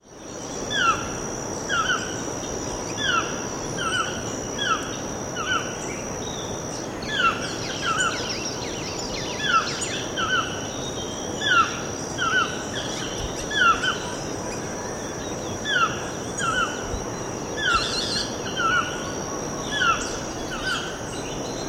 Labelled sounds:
Yellow-throated Toucan (Ramphastos ambiguus)
- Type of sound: song
- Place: Altamira, Barinas, Venezuela
- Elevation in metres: 120